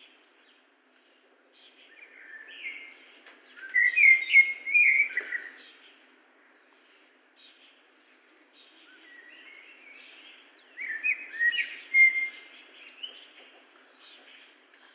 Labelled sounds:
Common Blackbird (Turdus merula)
- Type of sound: song